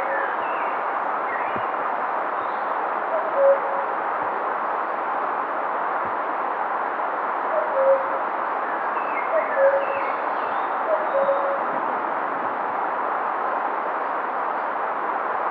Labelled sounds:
Common Cuckoo (Cuculus canorus)
- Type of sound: song